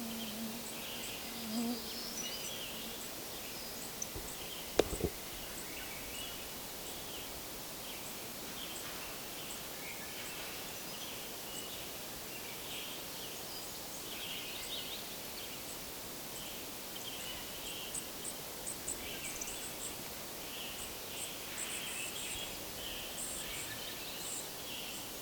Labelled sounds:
Dark-eyed Junco (Junco hyemalis)